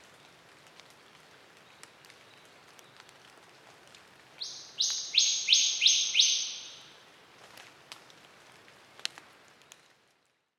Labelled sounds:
Rufous Scrubbird (Atrichornis rufescens)